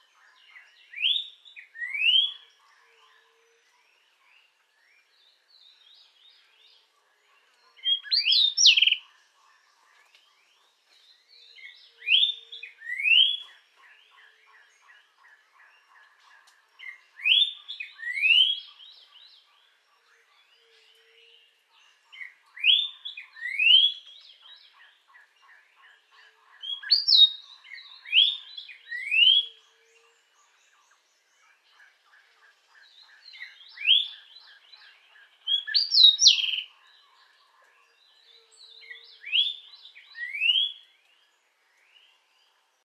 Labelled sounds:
Cinnamon-bellied Saltator (Saltator grandis)